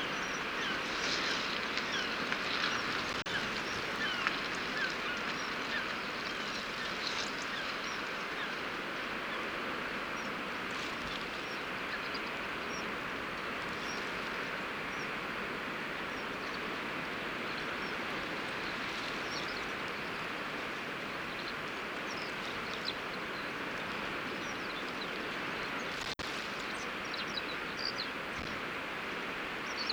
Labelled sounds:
Eurasian Skylark (Alauda arvensis)